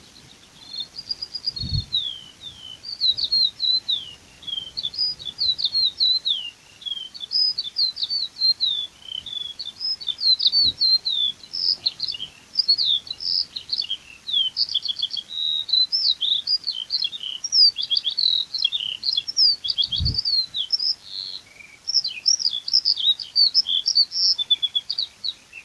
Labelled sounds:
Eurasian Skylark (Alauda arvensis)
- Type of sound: song